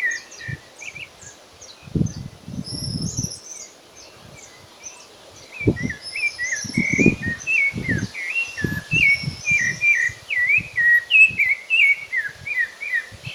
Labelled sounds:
Rufous-bellied Thrush (Turdus rufiventris)
- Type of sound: song